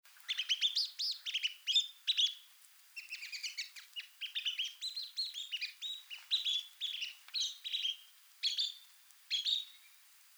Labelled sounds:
Pygmy Nuthatch (Sitta pygmaea)
- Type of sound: call
- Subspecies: leuconucha
- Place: La Corona Arriba, Sierra San Pedro Martir, Baja California, Mexico
- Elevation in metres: 2500
- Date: 2012-08-16 17:49